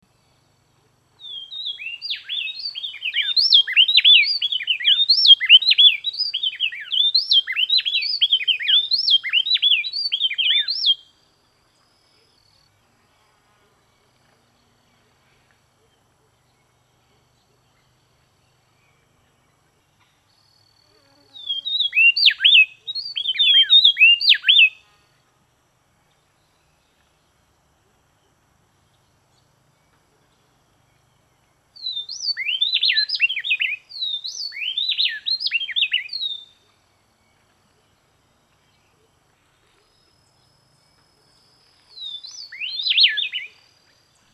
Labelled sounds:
Spot-breasted Wren (Pheugopedius maculipectus)
- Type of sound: song
- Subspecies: maculipectus
- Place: Santa María Jacatepec, Oaxaca, Mexico
- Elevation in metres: 50
- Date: 2015-03-16 07:00
- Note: natural vocalization; longer songs from the same pair as in XC265960